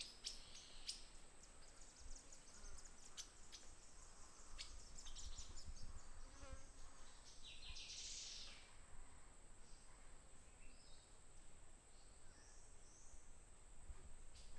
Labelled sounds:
Sao Tome Green Pigeon (Treron sanctithomae)
- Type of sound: call
- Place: Monte Carmo, Sao Tome
- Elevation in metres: 130
- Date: 2013-04-28 09:30
- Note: Species seen frequently, but this particular individual was calling in remnant tree cover near a watercourse amid a large palmnut oil plantation